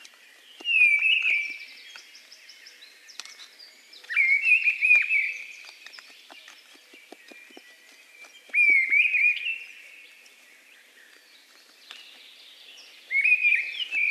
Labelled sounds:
Mistle Thrush (Turdus viscivorus)
- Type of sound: song